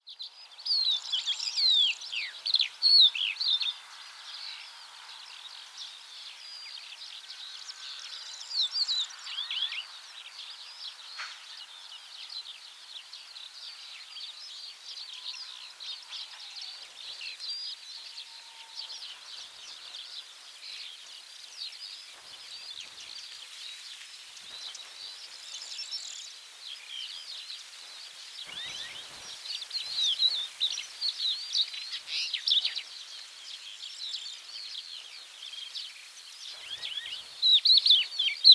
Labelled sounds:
Crested Lark (Galerida cristata)
- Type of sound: call, imitation, subsong
- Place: Gmina Jutrosin (near Szkaradowo), rawicki, wielkopolskie, Poland
- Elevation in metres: 100
- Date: 2019-06-16 08:00
- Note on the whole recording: Recordind and mimicry ID made together with Grzegorz Lorek. Countryside with open fields, bird sitting on a wire, high pass filter 1600 Hz 12 dB, ZOOM H1n. A lot of imitations audible, including: car alarm 00:09 00:28 00:36 00:44 00:50, Sylvia communis 00:32, Anthus pratensis 01:02 02:28, Passer domesticus 00:57 01:09, Sturnus vulgaris 01:11 01:18, Vanellus vanellus 01:20 01:24, Hirundo rustica 01:43, Carduelis carduelis 02:00, Charadrius dubius 02:05 02:15, Delichon urbicum 02:09, Pluvialis apricaria 02:12, Sterna hirundo 02:13, Gallinago gallinago 02:14, Anser anser 02:29, Anser albifrons 02:31, Grus grus 02:40, Anthus trivialis 02:03, Gallinula chloropus 02:04, Anthus campestris 02:06, Dendrocopos major 01:18, Sylvia sp. 00:22